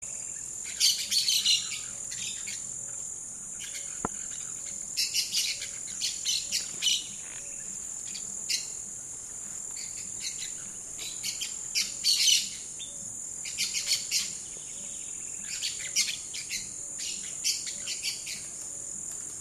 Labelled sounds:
Cobalt-winged Parakeet (Brotogeris cyanoptera)
- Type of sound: call
- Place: Miraflores, Piamonte, Cauca, Colombia
- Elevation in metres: 300
- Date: 2016-08-03 12:00